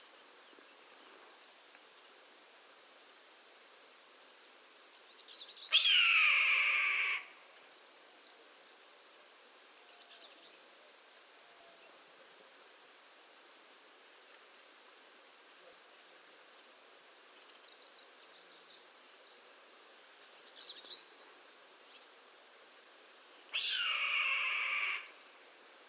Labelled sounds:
Red-tailed Hawk (Buteo jamaicensis)
- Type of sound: call